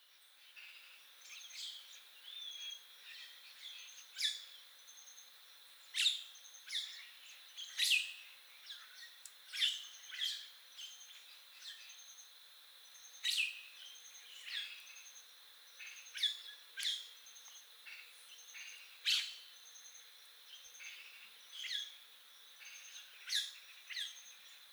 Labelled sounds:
Lesser Blue-eared Starling (Lamprotornis chloropterus)
- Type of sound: call
- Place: Wassadou, Tambacounda, Senegal
- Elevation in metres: 10
- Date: 2018-02-24 06:45
- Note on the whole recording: Several birds calling at dawn